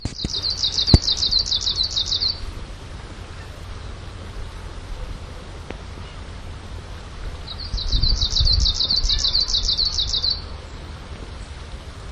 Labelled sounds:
Kamchatka Leaf Warbler (Phylloscopus examinandus)
- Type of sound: song
- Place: Shikotan, Russian Federation
- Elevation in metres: 10
- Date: 2013-06-08 11:30